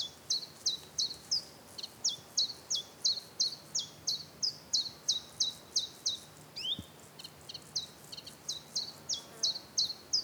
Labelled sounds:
Common Chiffchaff (Phylloscopus collybita)